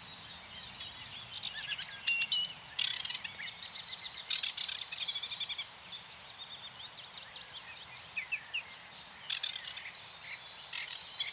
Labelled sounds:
Aquatic Warbler (Acrocephalus paludicola)
- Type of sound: song